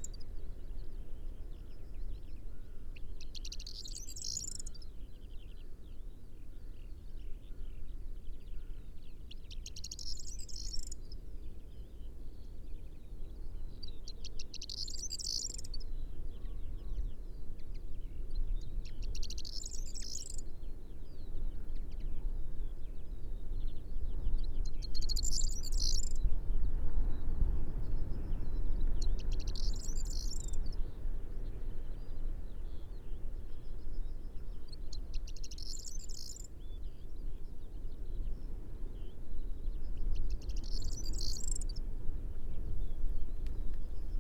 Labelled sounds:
Corn Bunting (Emberiza calandra)
- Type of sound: song